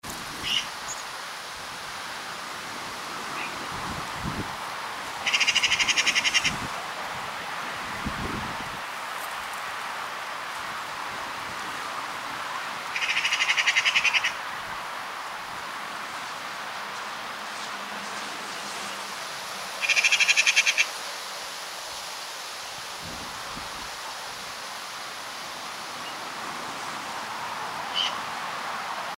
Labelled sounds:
Eurasian Magpie (Pica pica)
- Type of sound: call
- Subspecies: pica
- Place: Rest stop near Omaisons, France
- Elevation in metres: 300
- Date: 2011-05-13
- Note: Four birds moving into pines next to a rest stop